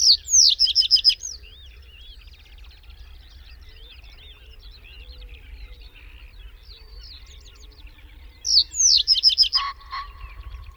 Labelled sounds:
Common Reed Bunting (Emberiza schoeniclus)
- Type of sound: song